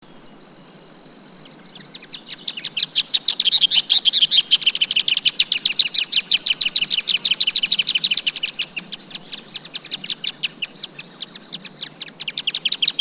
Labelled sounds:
Band-tailed Hornero (Furnarius figulus)
- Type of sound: song, couple song
- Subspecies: figulus
- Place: Itagimirim, Bahia, Brazil
- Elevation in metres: 320
- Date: 2014-08-23 07:00